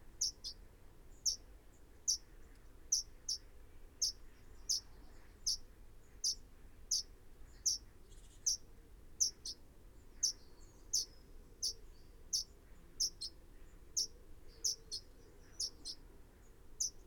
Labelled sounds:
Yellowhammer (Emberiza citrinella)
- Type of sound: call